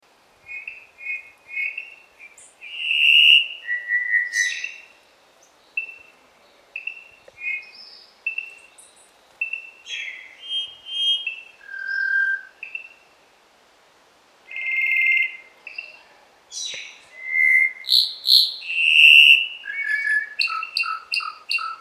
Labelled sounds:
Cuban Solitaire (Myadestes elisabeth)
- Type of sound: song
- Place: La Guira NP, Pinar del Río, Cuba
- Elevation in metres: 280
- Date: 2015-04-08